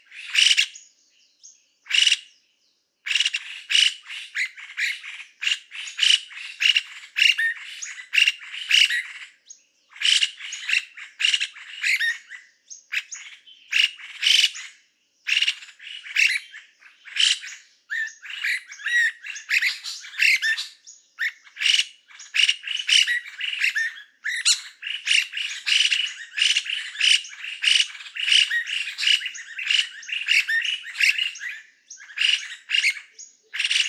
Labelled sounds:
Greater Necklaced Laughingthrush (Pterorhinus pectoralis)
- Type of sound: call